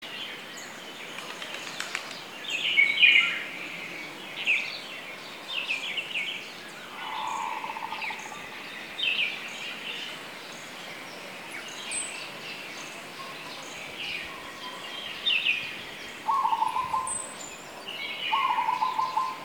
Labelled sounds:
Zebra Dove (Geopelia striata)
- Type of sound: call, song
- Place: Curepipe, Plaines Wilhems, Mauritius
- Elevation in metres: 600
- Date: 2014-11-18 09:30